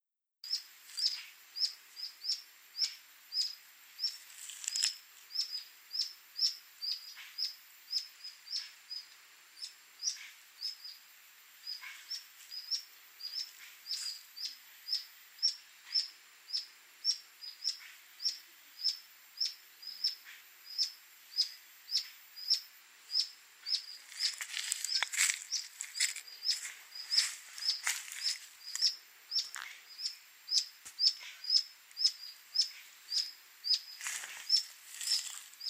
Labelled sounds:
Semicollared Flycatcher (Ficedula semitorquata)
- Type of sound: call
- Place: Ioannina (near Chionades), Epirus, Decentralized Administration of Epirus and Western Macedonia, Greece
- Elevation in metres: 1100
- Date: 2019-08-07 10:20
- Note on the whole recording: I am not absolutely sure. I saw the birds moving in the canopy, but I am not 100% sure. There was a female feeding a juvenile The species is breeding in the area and moreover I heard some recording in here that were similar, so my call is Ficedula semitorquata. Any opinion is welcome!